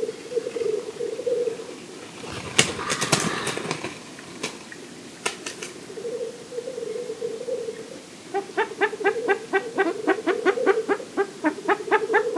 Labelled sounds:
Black Grouse (Lyrurus tetrix)
- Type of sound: song